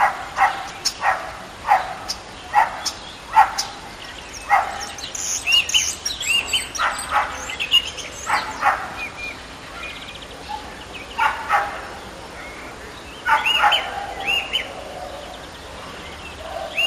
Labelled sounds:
Song Thrush (Turdus philomelos)
- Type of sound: song